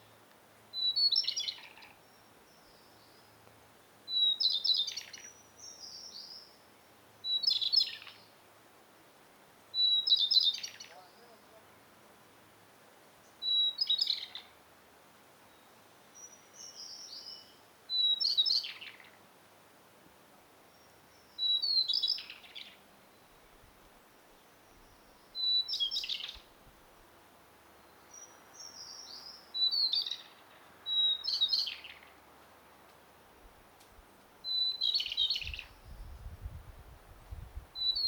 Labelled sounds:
Taiwan Shortwing (Brachypteryx goodfellowi)
- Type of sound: song
- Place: Shei-Pa National Park, Miaoli County, Taiwan Province, Taiwan
- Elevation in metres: 2100
- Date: 2019-04-10 17:28